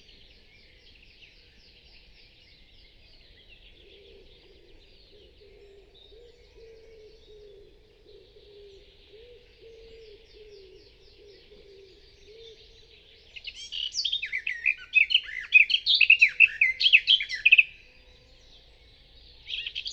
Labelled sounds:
Garden Warbler (Sylvia borin)
- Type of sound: song